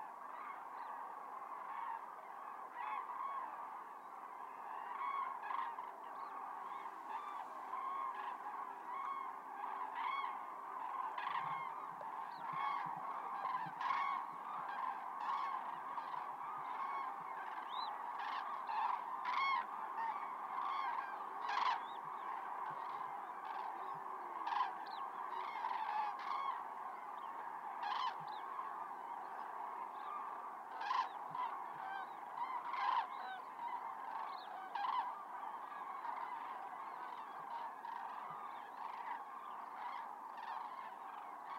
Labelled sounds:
Common Crane (Grus grus)